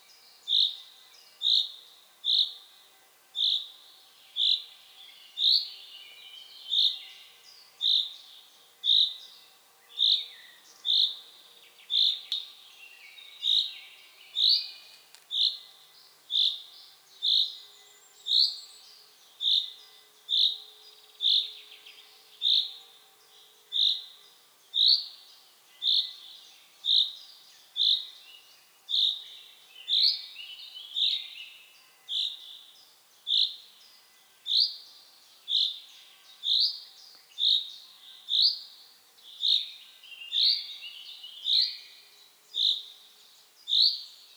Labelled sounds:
Common Chaffinch (Fringilla coelebs)
- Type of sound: call